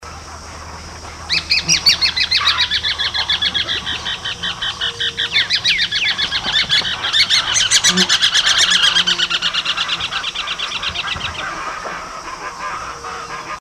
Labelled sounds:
Rusty-backed Spinetail (Cranioleuca vulpina)
- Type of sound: song
- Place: South of Pixaim, Mato Grosso, Brazil
- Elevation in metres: 110
- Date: 2000-09-20 06:55
- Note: beside Transpantaneira - 2 birds